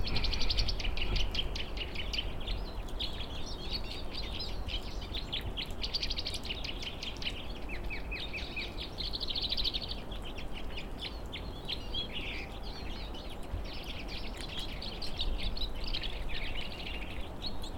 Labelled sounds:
Two-barred Crossbill (Loxia leucoptera)
- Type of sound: song